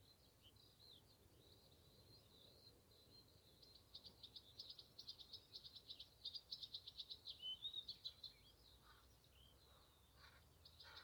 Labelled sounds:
Icterine Warbler (Hippolais icterina)
- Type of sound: song